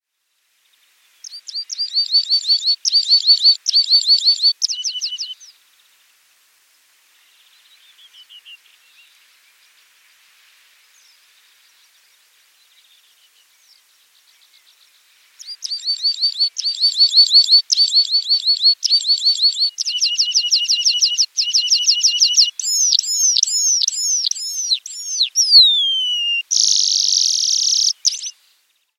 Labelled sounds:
Red-throated Pipit (Anthus cervinus)
- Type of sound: song
- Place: Vadso, Vadsø, Finnmark, Norway
- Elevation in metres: 30
- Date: 2018-06-09 07:00